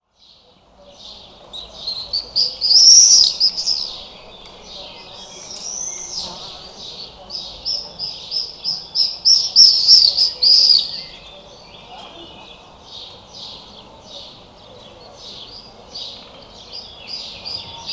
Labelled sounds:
Common Swift (Apus apus)
- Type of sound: flight call
- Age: adult
- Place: Bocchigliero, Provincia di Cosenza, Calabria, Italy
- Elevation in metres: 850
- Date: 2022-06-05 18:20